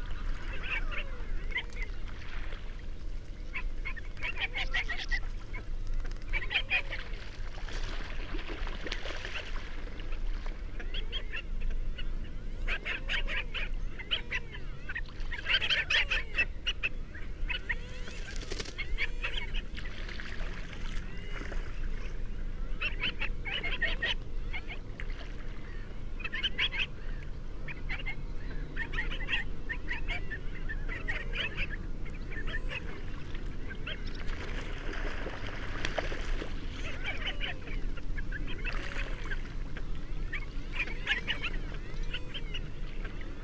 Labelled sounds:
Common Pochard (Aythya ferina)
- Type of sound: call